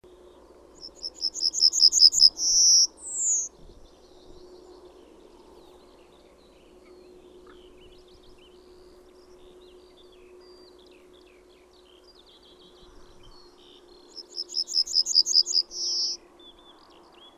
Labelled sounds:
Yellowhammer (Emberiza citrinella)
- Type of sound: song
- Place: Sarnens'kyi district, Rivnens'ka oblast, Ukraine
- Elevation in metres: 150
- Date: 2015-05-04 17:00